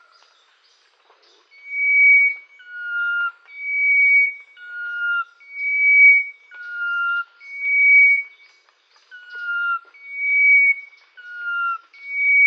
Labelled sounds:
Chestnut-breasted Wren (Cyphorhinus thoracicus)
- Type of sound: alarm call